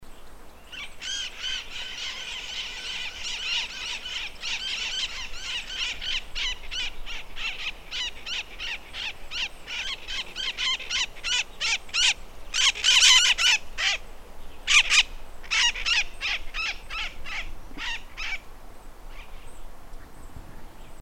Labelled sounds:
Blue-crowned Parakeet (Thectocercus acuticaudatus)
- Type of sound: flight call
- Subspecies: acuticaudatus
- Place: La Rioja: 1 km N El Cantadero, Serranía de Velasco, Argentina
- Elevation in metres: 850
- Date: 2019-10-29 14:56